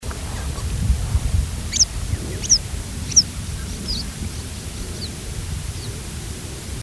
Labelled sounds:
Western Yellow Wagtail (Motacilla flava)
- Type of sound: flight call
- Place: Hallands Väderö, Sweden
- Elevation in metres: 5
- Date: 2018-05-18 16:25